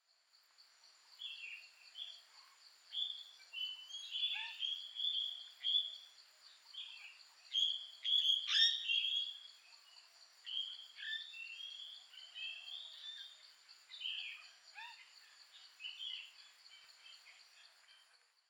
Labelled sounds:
Blossom-headed Parakeet (Psittacula roseata)
- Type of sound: call
- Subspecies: juneae
- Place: Prey Kroynhong Forest, Varin, Siem Reap Province, Cambodia
- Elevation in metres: 90
- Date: 2022-10-21 08:30
- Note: A few birds flying over